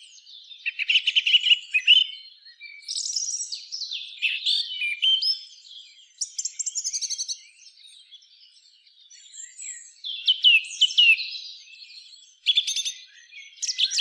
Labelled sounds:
Song Thrush (Turdus philomelos)
- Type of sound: song